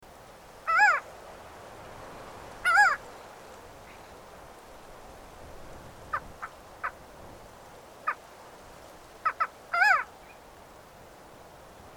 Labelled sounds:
Purple Roller (Coracias naevius)
- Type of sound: call
- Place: Liuwa Plains NP, Western Province, Zambia
- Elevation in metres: 1000
- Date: 2022-10-14 12:00
- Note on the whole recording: perched; responding to my presence and approach